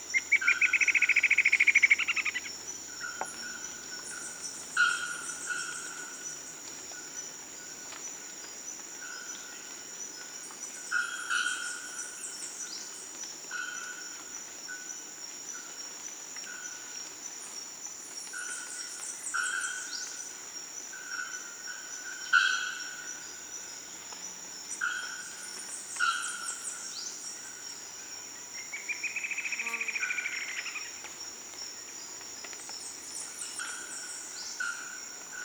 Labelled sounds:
Bahia Antwren (Herpsilochmus pileatus)